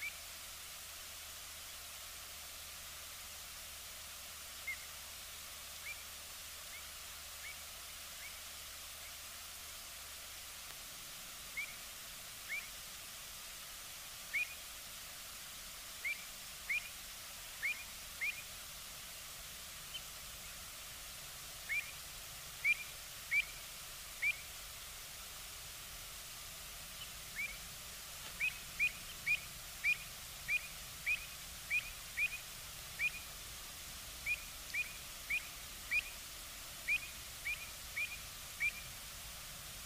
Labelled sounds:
Pied Avocet (Recurvirostra avosetta)